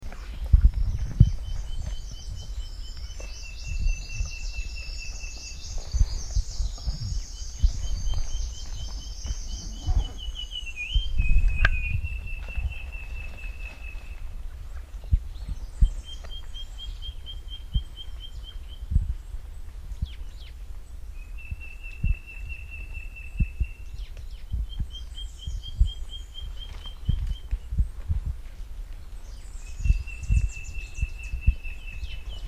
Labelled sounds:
Rufous-breasted Antpitta (Grallaricula leymebambae)
- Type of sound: duet
- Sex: female, male
- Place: Abra Barro Negro, Amazonas, Peru
- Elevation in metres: 3000
- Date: 2006-10-02 07:00
- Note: Birds not seen